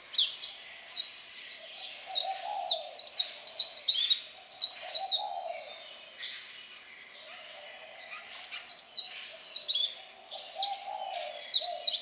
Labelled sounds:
Swinhoe's White-eye (Zosterops simplex)